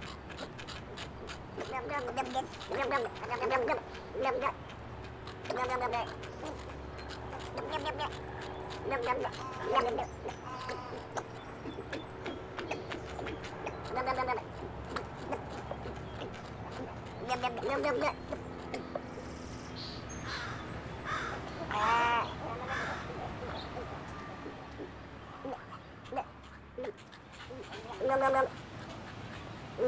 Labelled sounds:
Snowy Egret (Egretta thula)
- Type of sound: nesting birds in a rookery with large chicks, all manner of behavior: begging, s
- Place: Palo Alto, Santa Clara County, California, United States
- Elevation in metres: 10
- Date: 2012-05-12 10:30
- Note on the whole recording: The location of this Snowy Egret Rookery is near a freeway and a municipal airfield, in a park criss-crossed with bike lanes and pedestrian trails. I have edited out the loudest planes and other sound sources, but I have not compressed or otherwise filtered the sound. I would have marked it as C, except for the birds being so front and center in the recordings. No doubt the egrets are having to shout to be heard over the din on humanity at this busy site. The rookery had at least thirty active nests; a few are occupied by Black-crowned Night Herons. It is spread over several trees of different species. Nest are about 5 to 7 meters off the ground. All conceivable nesting behaviors were occurring - begging by adults and juveniles, display, copulation, feeding, disciplining of juveniles, greeting returning mates, aggression toward other nesters, alarm calls regarding crows. The calls are continuous - very little air. It was a clear and warm May day by the south shore of San Francisco Bay, nearly no wind. This rookery has not been active since 2012 - California is experiencing a severe drought; salinity of the bay has risen because of lack of freshwater run-off. Snowies have successfully nested in some nearby locations since 2012, but in reduced numbers